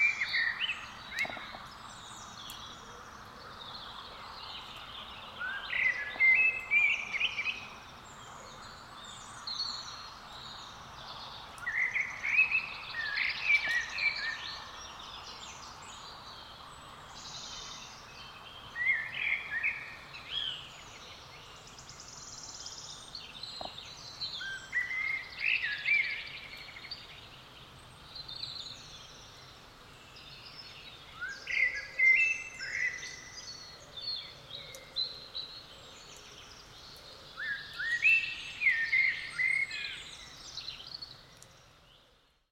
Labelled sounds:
Common Blackbird (Turdus merula)
- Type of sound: song